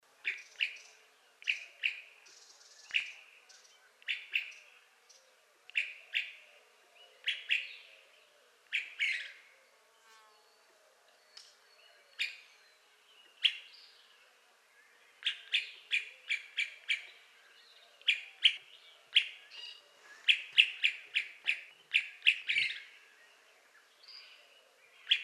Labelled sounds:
Brown-crested Flycatcher (Myiarchus tyrannulus)
- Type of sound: call
- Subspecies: magister
- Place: Cañón Cieneguilla, Alamos, Sonora, MX, Mexico
- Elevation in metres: 400
- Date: 2018-05-14 05:57